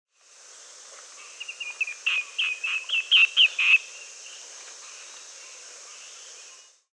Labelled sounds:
Chestnut-headed Bee-eater (Merops leschenaulti)
- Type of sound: call
- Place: Kalatang, South Andaman County, Andaman and Nicobar Islands, India
- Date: 2017-04-22 9:00